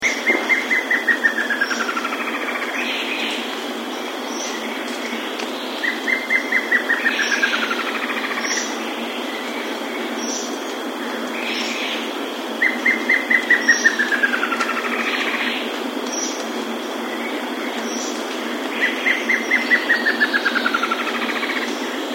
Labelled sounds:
Plain Antvireo (Dysithamnus mentalis)
- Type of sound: song
- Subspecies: tavarae
- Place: La Yunga; on road Vallegrande - Masicurí, Santa Cruz, Bolivia
- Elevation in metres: 1450
- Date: 1996-05-24 6:30
- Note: At 1200 m